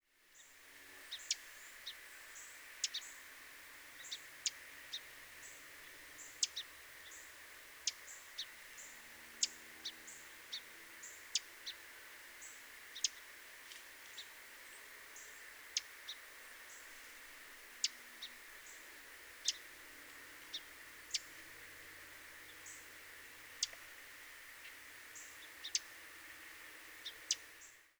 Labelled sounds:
Lincoln's Sparrow (Melospiza lincolnii)
- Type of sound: alarm call
- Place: Upper Moreland Township (near Bryn Athyn), Montgomery County, Pennsylvania, United States
- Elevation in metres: 80
- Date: 2022-10-20 07:09